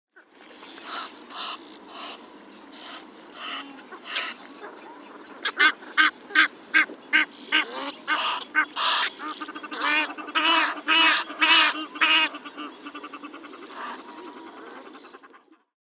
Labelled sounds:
Egyptian Goose (Alopochen aegyptiaca)
- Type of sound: call
- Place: Lake Awassa, Ethiopia
- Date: 2015-12-16 18:00